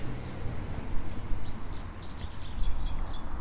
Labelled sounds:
Cetti's Warbler (Cettia cetti)
- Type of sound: call
- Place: Baix Camp (near Cambrils), Tarragona, Catalunya, Spain
- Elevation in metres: 0
- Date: 2020-06-07 09:00
- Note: common nightingale in the middle of the recording